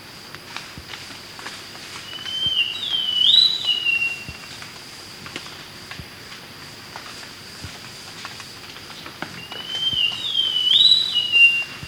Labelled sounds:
Foothill Schiffornis (Schiffornis aenea)
- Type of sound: song